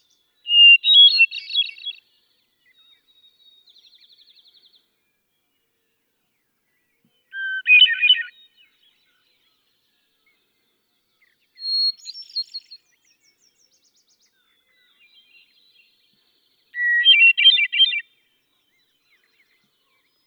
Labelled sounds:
Hermit Thrush (Catharus guttatus)
- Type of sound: song